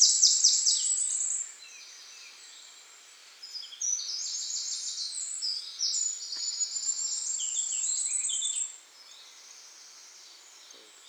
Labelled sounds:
Common Firecrest (Regulus ignicapilla)